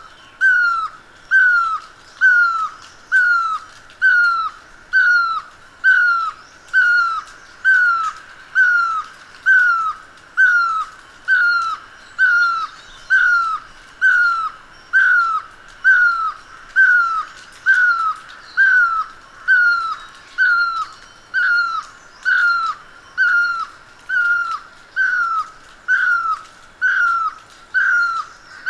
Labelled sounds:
Great Barbet (Psilopogon virens)
- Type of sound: song